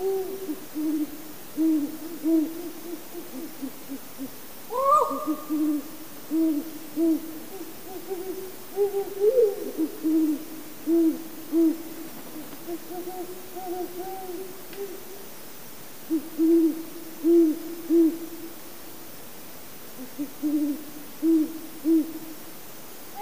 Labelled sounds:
Great Horned Owl (Bubo virginianus)